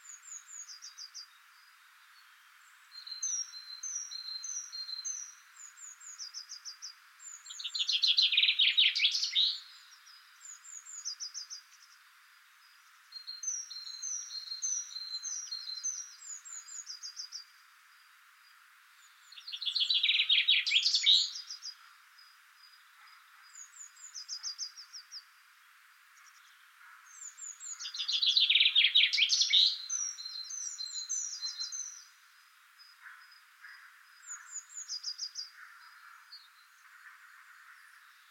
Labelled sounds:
Common Chaffinch (Fringilla coelebs)
- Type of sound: song